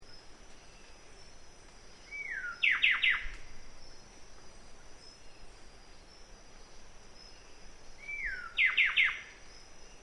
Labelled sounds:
Moustached Wren (Pheugopedius genibarbis)
- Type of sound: song
- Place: Manu Learning Center, Madre de Dios, Peru
- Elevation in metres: 500
- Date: 2011-05-29 05:58
- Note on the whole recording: one of several different song types given in an extended session (same as XC122277, XC122278 and XC122279). This is the most-repeated strophe